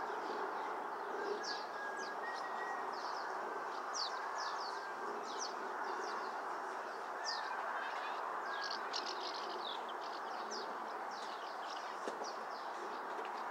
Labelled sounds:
Common House Martin (Delichon urbicum)
- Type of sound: flight call